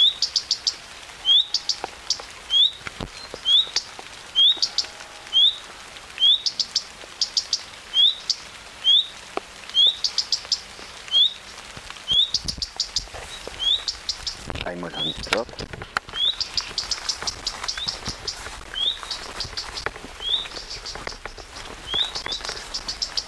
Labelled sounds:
Common Redstart (Phoenicurus phoenicurus)